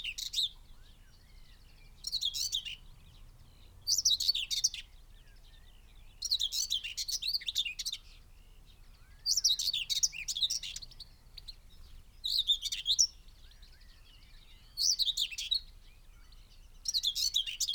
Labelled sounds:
Common Whitethroat (Curruca communis)
- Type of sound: song